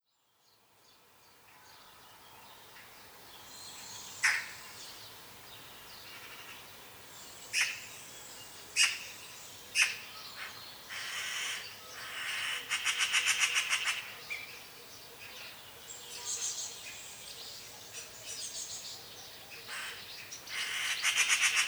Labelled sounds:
Eurasian Magpie (Pica pica)
- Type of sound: call
- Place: Sant'Egidio alla Vibrata, TE, Italy
- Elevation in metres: 240
- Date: 2018-06-02 06:30